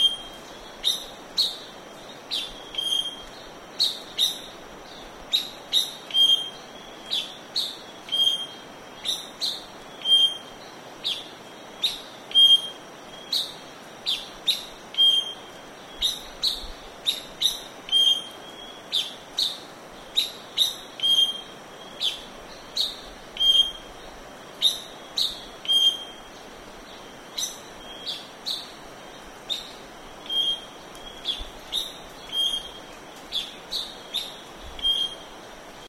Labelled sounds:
Black Bulbul (Hypsipetes leucocephalus)
- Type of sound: song